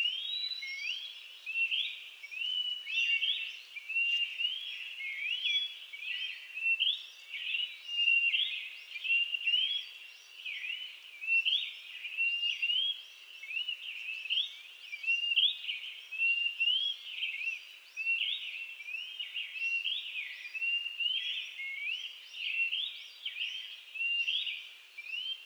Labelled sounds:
Greater Pewee (Contopus pertinax)
- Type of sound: dawn song